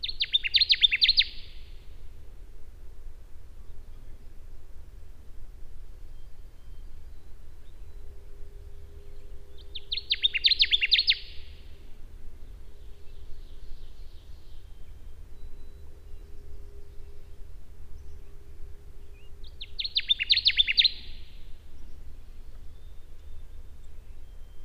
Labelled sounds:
Connecticut Warbler (Oporornis agilis)
- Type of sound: song